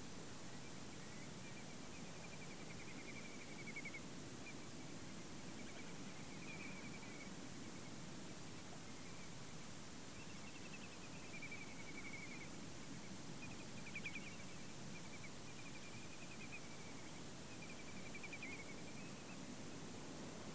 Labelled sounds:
Eurasian Whimbrel (Numenius phaeopus)
- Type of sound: nocturnal flight call